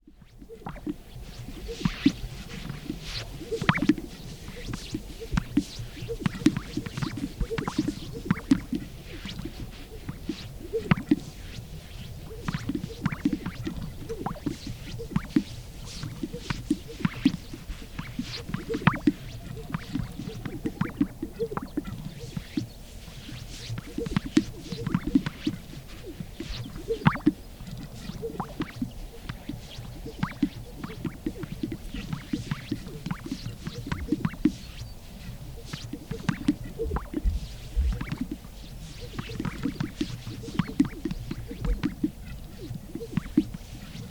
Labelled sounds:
Sage Grouse (Centrocercus urophasianus)
- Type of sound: song
- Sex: male
- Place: Grouse lek, Jackson County, Colorado, United States
- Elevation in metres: 2600
- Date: 2017-04-30 5:18
- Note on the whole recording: At the lek